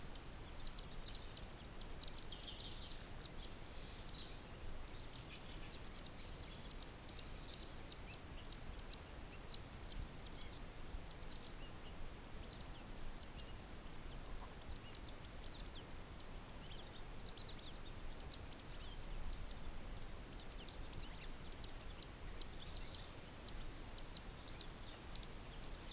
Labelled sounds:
African Silverbill (Euodice cantans)
- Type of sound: call
- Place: Al Aridhah, العارضة, جازان, Saudi Arabia
- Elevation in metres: 170
- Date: 2021-05-12 10:30